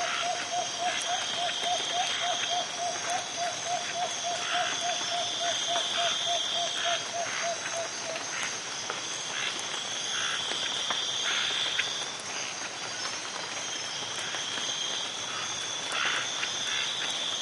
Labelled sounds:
Tawny-bellied Screech Owl (Megascops watsonii)
- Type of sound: song